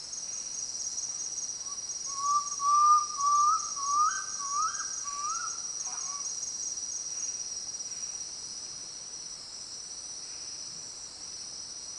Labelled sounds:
Oriental Bay Owl (Phodilus badius)
- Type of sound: song